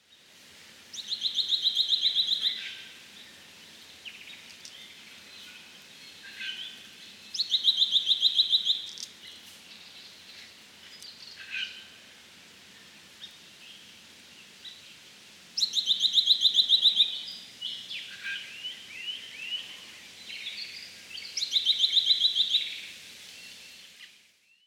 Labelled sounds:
Brown Treecreeper (Climacteris picumnus)
- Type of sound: call
- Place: Chiltern, Victoria, Australia
- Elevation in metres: 280
- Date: 2013-10-16 10:30